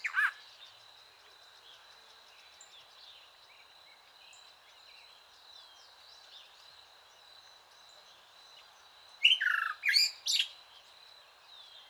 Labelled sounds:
Blue Mockingbird (Melanotis caerulescens)